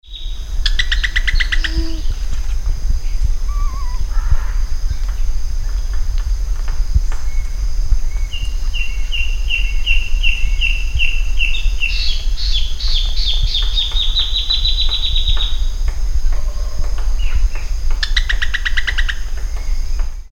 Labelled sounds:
White-cheeked Tody-Flycatcher (Poecilotriccus albifacies)
- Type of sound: call
- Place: ARCC, Madre de Dios, Peru
- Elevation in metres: 150
- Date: 2009-07-27 10:10